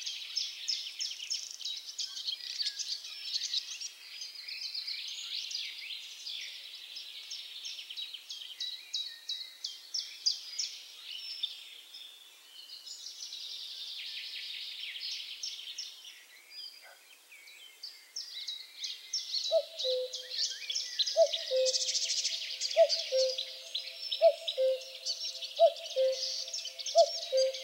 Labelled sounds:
Common Cuckoo (Cuculus canorus)